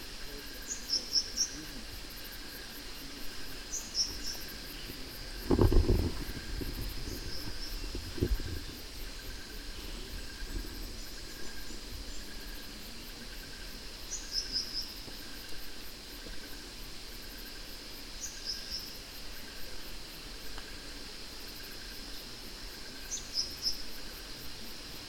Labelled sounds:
Petit's Cuckooshrike (Campephaga petiti)
- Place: Kinkiizi (near Buhoma), Wilaya ya Kanungu, Mkoa wa Magharibi, Uganda
- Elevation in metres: 1600
- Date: 2005-11-02 10:00
- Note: No modification. In the rainforest, along the main trail. We saw both male and female that day and recorded what we thought was the song, but unfortunately, I do not remember any other circumstances